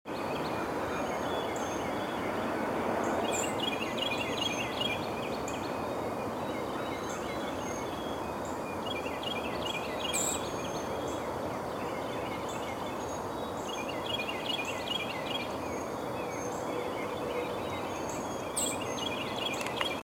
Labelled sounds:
White-throated Sparrow (Zonotrichia albicollis)
- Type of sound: call
- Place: Coppell, Dallas County, Texas, United States
- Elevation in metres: 160
- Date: 2017-03-22 7:05
- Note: recorded just before dawn in Coppell Nature Park. There is a sparrow(?) calling softly at :03, :10, :18 -- I was quite close but did not see it, because it was still too dark and it was not moving -- just sitting on a branch and calling. I'd appreciate help identifying the soft calling bird. Confirmed to be White Throated Sparrow